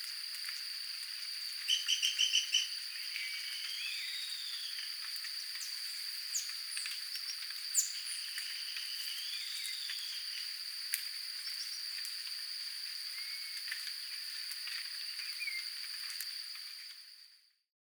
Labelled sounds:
Scale-crested Pygmy Tyrant (Lophotriccus pileatus)